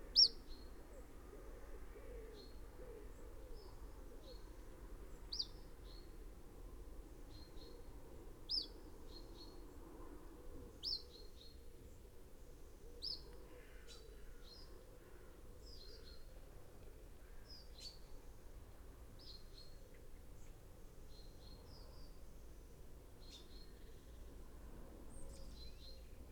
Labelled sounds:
Common Chiffchaff (Phylloscopus collybita)
- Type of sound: call